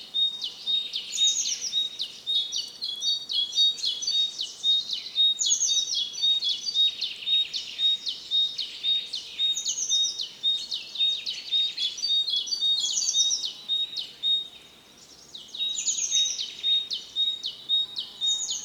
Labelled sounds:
Great Tit (Parus major)
- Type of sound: song